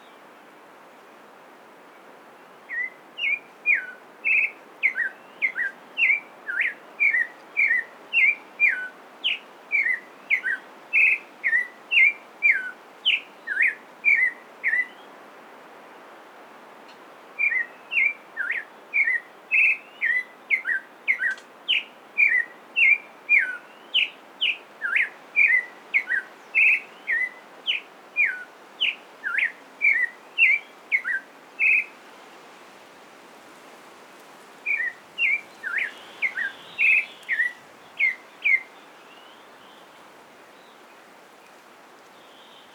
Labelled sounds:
Clay-colored Thrush (Turdus grayi)
- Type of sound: song